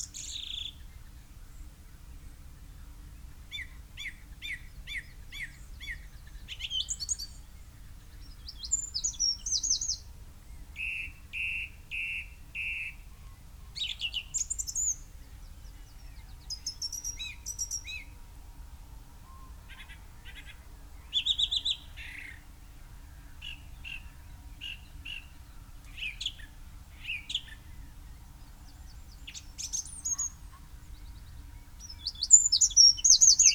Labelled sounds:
Song Thrush (Turdus philomelos)
- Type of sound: song